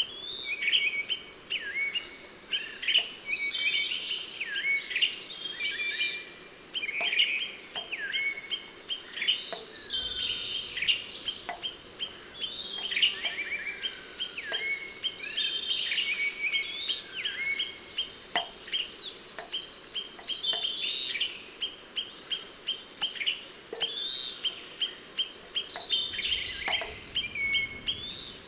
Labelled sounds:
White-throated Thrush (Turdus assimilis)
- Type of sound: song